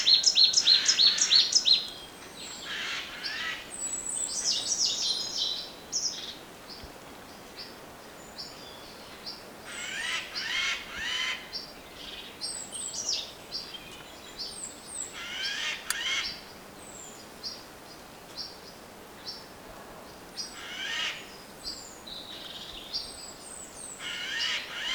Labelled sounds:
Eurasian Jay (Garrulus glandarius)
- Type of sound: call